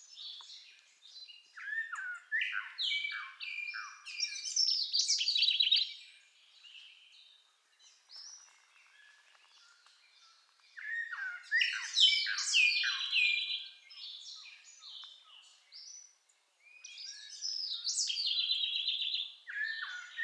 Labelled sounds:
House Wren (Troglodytes aedon)
- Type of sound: song